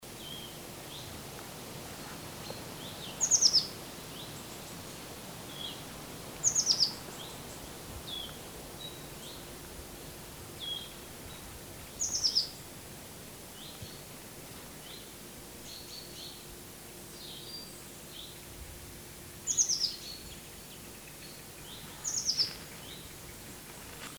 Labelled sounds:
Eurasian Blue Tit (Cyanistes caeruleus)
- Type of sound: call
- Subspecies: caeruleus
- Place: Hallands Väderö, Sweden
- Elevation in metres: 10
- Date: 2011-05-02